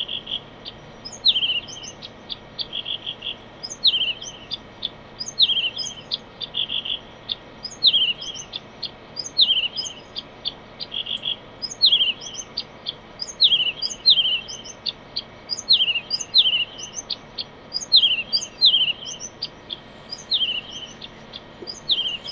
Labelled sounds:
Blyth's Reed Warbler (Acrocephalus dumetorum)
- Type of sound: song